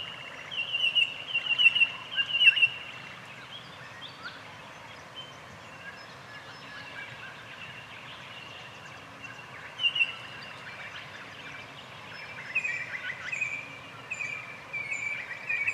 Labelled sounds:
Noisy Miner (Manorina melanocephala)
- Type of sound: dawn song